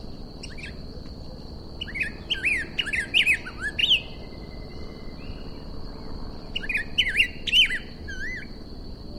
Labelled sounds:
Yellow Grosbeak (Pheucticus chrysopeplus)
- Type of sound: song
- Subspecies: chrysopeplus
- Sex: male
- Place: Zona arqueológica de Xochicalco, Morelos, Mexico
- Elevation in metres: 1300
- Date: 2016-07-03 08:00
- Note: WILDTRONICS MONO AMPLIFIED TASCAM DR05 I